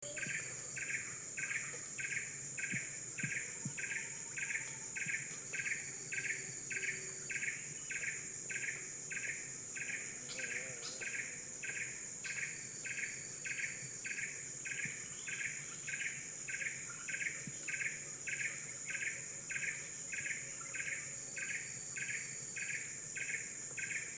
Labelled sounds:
Blue-eared Barbet (Psilopogon duvaucelii)
- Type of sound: song
- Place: Klias Forest Reserve, Beaufort, Sabah, Malaysia
- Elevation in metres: 30
- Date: 2014-09-09 10:00